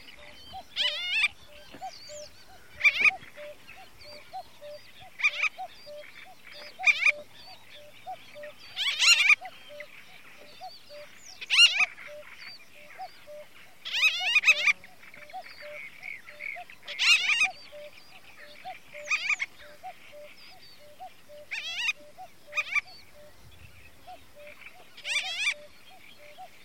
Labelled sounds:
White-tailed Lapwing (Vanellus leucurus)
- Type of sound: alarm call, call
- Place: Surenavan fish ponds, Armenia
- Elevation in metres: 800
- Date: 2014-05-28 09:30